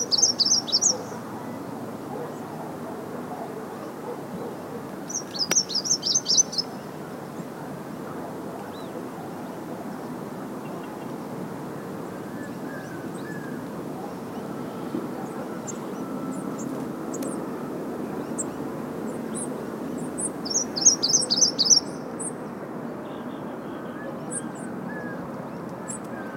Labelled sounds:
Slate-throated Whitestart (Myioborus miniatus)
- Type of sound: song